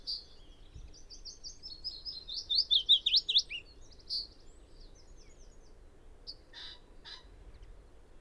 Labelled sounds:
Willow Warbler (Phylloscopus trochilus)
- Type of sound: song
- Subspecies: trochilus
- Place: Ryedale District, (near West Lutton), North Yorkshire, England, United Kingdom
- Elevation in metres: 100
- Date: 2020-04-18 07:08